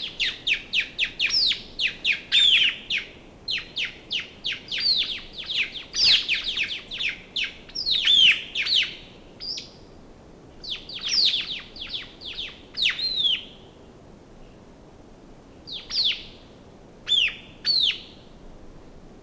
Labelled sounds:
White-capped Tanager (Sericossypha albocristata)
- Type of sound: song